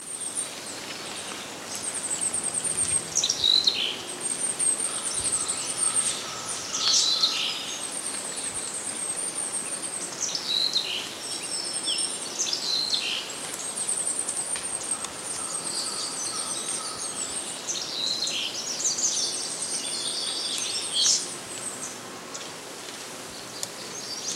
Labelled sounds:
Mexican Chickadee (Poecile sclateri)
- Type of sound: song
- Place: Barranca Rancho Liebre, Sinaloa, Mexico
- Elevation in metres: 1900
- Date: 2002-04-03 11:00
- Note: ID certainty 90%. (Archiv. tape 146 side A track 3 seq. B)